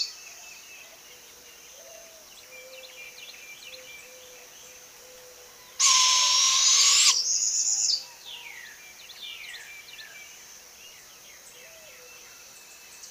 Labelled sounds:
Barred Owl (Strix varia)
- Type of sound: begging call